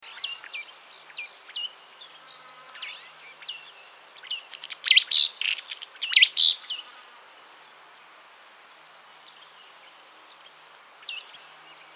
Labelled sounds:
Singing Cisticola (Cisticola cantans)
- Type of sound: song
- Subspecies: pictipennis
- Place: PDs Patch, W of Arusha, Arusha Region, Tanzania
- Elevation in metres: 1400
- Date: 2017-10-27 11:13